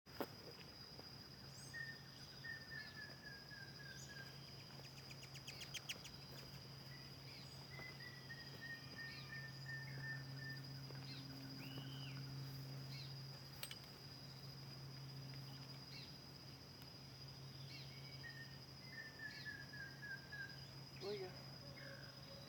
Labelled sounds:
Black-faced Antthrush (Formicarius analis)
- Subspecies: saturatus
- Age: adult
- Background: Thamnophilus multistriatus (0:10)
- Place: Reserva Natural Manantial de la Aurora, Lebrija, Santander, Colombia
- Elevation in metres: 900
- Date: 2022-07-12 06:47
- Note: Grabación sin editar